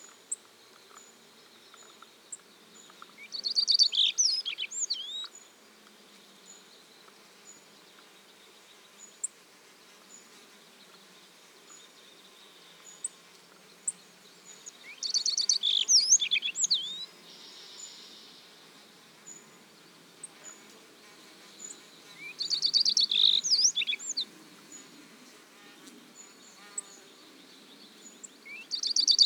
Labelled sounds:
Yellow-browed Bunting (Emberiza chrysophrys)
- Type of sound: call, song, subsong
- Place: Road to Teplie Ozera, Irkutsk Oblast, Russian Federation
- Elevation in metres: 480
- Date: 2019-06-21 05:00